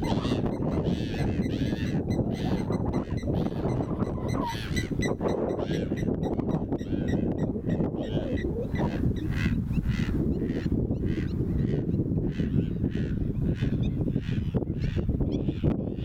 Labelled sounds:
Grey-headed Gull (Chroicocephalus cirrocephalus)
- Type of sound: call